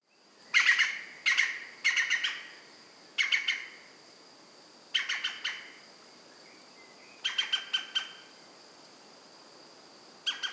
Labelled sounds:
European Green Woodpecker (Picus viridis)
- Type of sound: call
- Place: Causses du Quercy Natural Regional Park (near Caniac-du-Causse), Lot, Occitanie, France
- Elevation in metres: 340
- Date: 2021-04-17 17:30